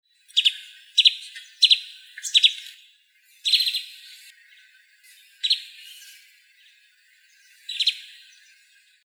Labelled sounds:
Streaked Spiderhunter (Arachnothera magna)
- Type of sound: song
- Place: Yingjiang, Dehong, Yunnan, China
- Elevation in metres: 700
- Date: 2018-12-29 08:00